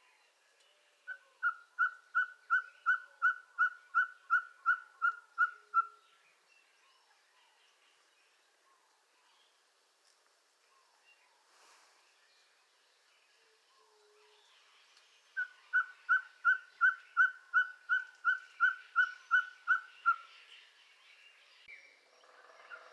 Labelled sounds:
Ferruginous Pygmy Owl (Glaucidium brasilianum)
- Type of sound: song